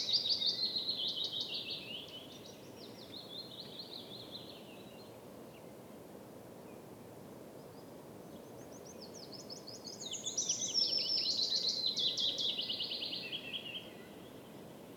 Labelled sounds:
Willow Warbler (Phylloscopus trochilus)
- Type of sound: song